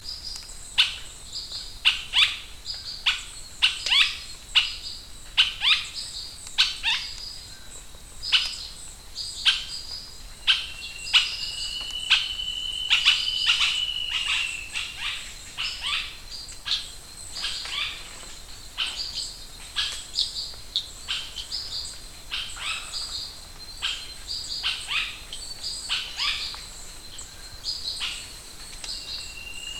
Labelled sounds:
White-eyed Foliage-gleaner (Automolus leucophthalmus)